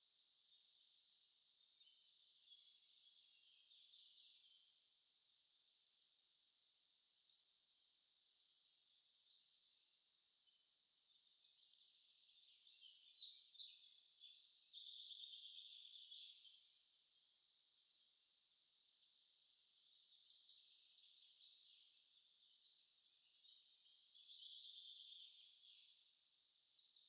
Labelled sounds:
Common Firecrest (Regulus ignicapilla)
- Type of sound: call